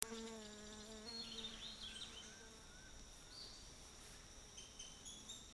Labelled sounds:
Rufous-naped Greenlet (Pachysylvia semibrunnea)
- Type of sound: song
- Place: Santa Cecilia, Serrania de San Lucas, Colombia
- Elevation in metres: 1550
- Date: 2010-01-08 14:00